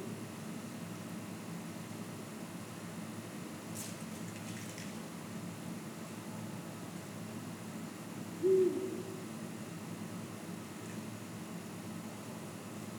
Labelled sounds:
Eurasian Eagle-Owl (Bubo bubo)
- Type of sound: song